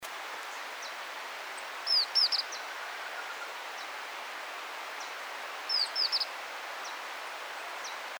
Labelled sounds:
Tumbes Pewee (Contopus punensis)
- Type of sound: call
- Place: Huancabamba, Huancabamba, Piura, Peru
- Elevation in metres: 2100
- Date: 2014-06-13 17:30